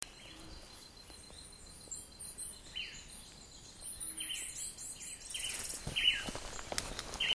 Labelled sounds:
Bolivian Brushfinch (Atlapetes rufinucha)
- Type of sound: call
- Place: Urpuma, Sandillani, PNN Cotapata, La Paz, Bolivia
- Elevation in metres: 1950